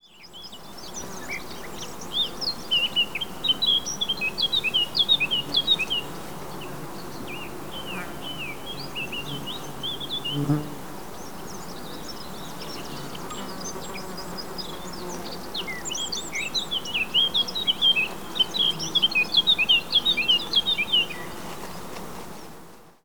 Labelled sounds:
Eurasian Blackcap (Sylvia atricapilla)
- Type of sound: aberrant, song
- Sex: male
- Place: Śnieżne Stawki (near Piechowice), jeleniogórski, Lower Silesian Voivodeship, Poland
- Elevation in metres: 1300
- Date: 2022-06-23 12:30